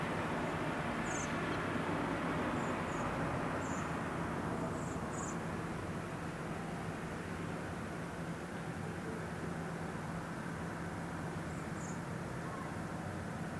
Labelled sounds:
Common Blackbird (Turdus merula)
- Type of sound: flight call, nocturnal flight call
- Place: Münster, Münster, Nordrhein-Westfalen, Germany
- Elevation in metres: 60
- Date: 2019-10-24 22:00